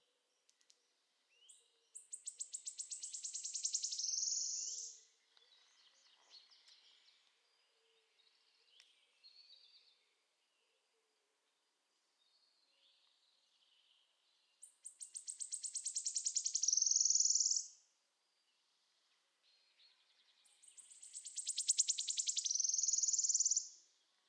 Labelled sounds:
Wood Warbler (Phylloscopus sibilatrix)
- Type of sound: song